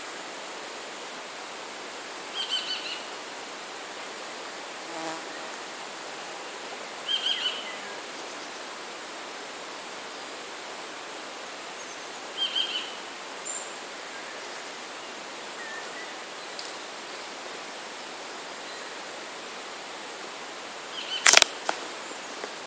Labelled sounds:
Eurasian Golden Oriole (Oriolus oriolus)
- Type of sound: call